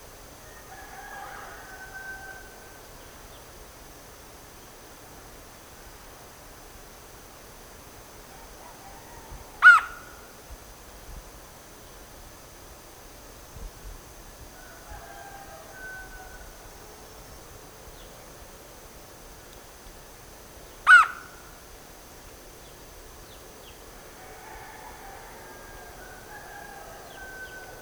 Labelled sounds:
Cuban Pygmy Owl (Glaucidium siju)
- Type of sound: call